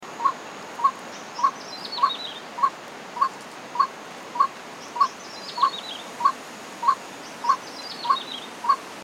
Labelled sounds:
White-breasted Waterhen (Amaurornis phoenicurus)
- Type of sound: call
- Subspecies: chinensis
- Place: Pinglin District, New Taipei City, Taiwan
- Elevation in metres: 340
- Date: 2017-05-01 11:06